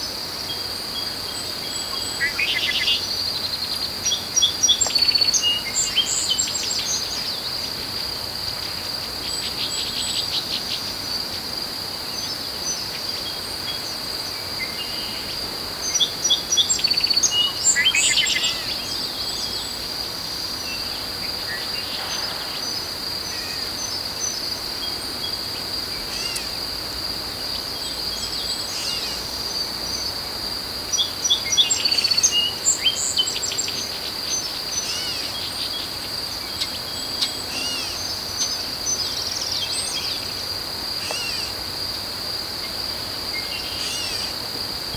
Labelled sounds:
Northern Rough-winged Swallow (Stelgidopteryx serripennis)
- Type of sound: song